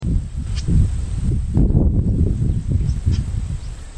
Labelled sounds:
Diademed Tanager (Stephanophorus diadematus)
- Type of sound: call
- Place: Banhado do Maçarico region, Rio Grande, Rio Grande do Sul, Brazil
- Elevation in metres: 2
- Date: 2011-07-27 10:00
- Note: In tiny forest patch; poor quality, only for documentation purposes